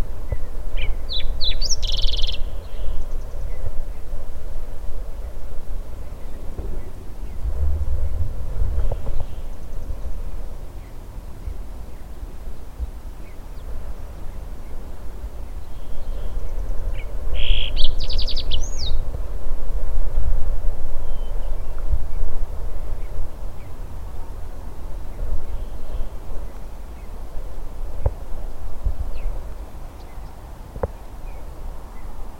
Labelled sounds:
Green-tailed Towhee (Pipilo chlorurus)
- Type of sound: song